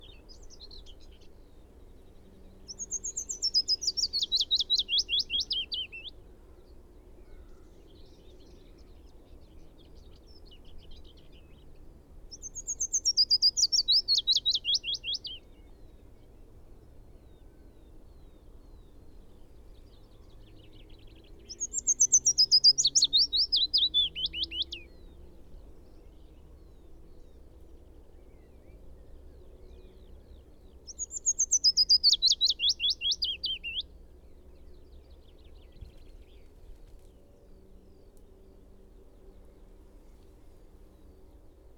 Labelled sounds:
Willow Warbler (Phylloscopus trochilus)
- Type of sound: song
- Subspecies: trochilus
- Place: Ryedale District, (near Helperthorpe), North Yorkshire, England, United Kingdom
- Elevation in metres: 80
- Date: 2019-04-24 07:38